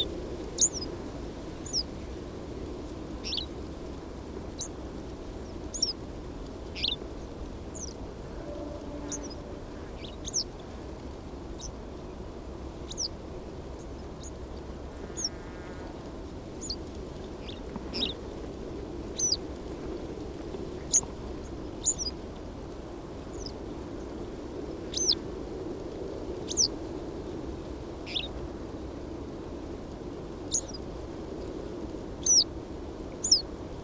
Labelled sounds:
Western Yellow Wagtail (Motacilla flava)